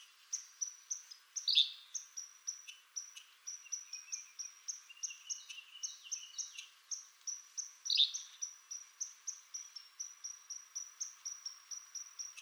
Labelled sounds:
Yellow-bellied Flycatcher (Empidonax flaviventris)
- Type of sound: song